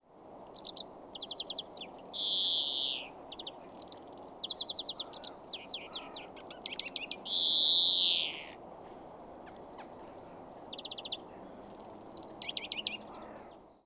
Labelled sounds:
European Greenfinch (Chloris chloris)
- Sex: male
- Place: Baggböle, Umeå, Västerbottens län, Sweden
- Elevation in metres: 10
- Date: 2019-03-19 07:30